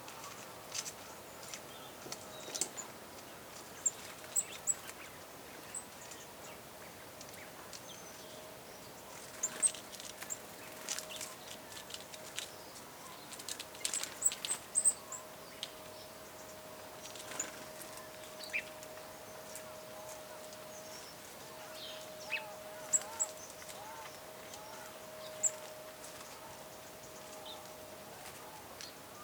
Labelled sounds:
Eurasian Blue Tit (Cyanistes caeruleus)
- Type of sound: call